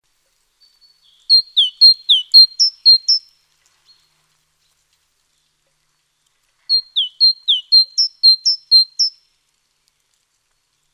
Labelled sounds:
Great Tit (Parus major)
- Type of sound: song
- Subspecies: major
- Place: Leoncin, Poland
- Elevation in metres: 80
- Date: 2014-04-10 14:00
- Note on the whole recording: Unusual Lonely male